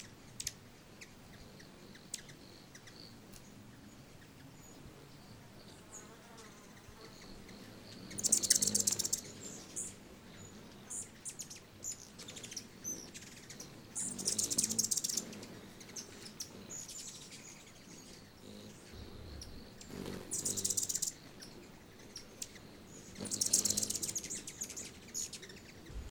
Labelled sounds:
Anna's Hummingbird (Calypte anna)
- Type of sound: call